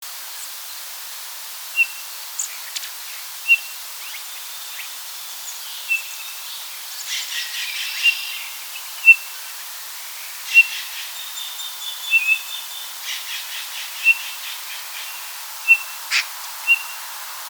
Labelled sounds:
Townsend's Solitaire (Myadestes townsendi)
- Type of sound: call
- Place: Camp Polk Meadow Preserve, Sisters, Deschutes County, Oregon, United States
- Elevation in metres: 900
- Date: 2020-02-29 09:50